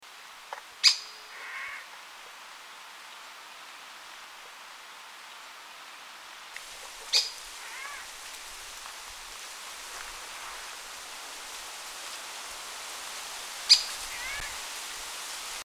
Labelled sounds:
Squirrel Cuckoo (Piaya cayana)
- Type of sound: call
- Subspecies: mexicana
- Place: Panuco Road, Sinaloa, Mexico
- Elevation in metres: 650
- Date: 2015-04-13 15:27